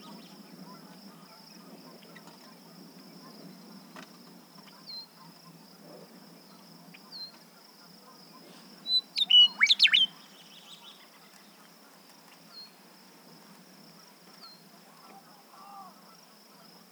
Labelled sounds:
Western Meadowlark (Sturnella neglecta)
- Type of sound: song